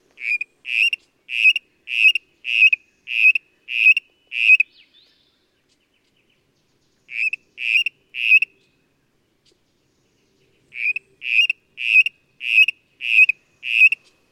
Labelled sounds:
Sichuan Bush Warbler (Locustella chengi)
- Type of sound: song
- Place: Laojun Shan, Pingshan county, Sichuan province, China
- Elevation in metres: 1350
- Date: 2014-05-27 08:00